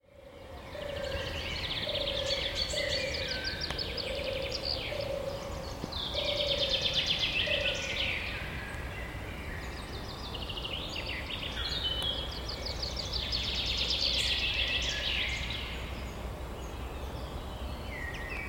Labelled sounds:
European Turtle Dove (Streptopelia turtur)
- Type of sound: song
- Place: Berlin, Berlin, Germany
- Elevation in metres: 70
- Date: 2014-06-10 00:00